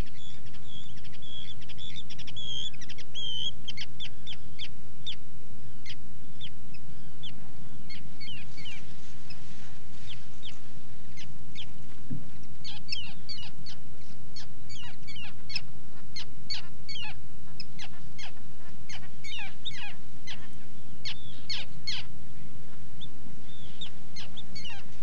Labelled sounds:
Arctic Tern (Sterna paradisaea)
- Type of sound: flight call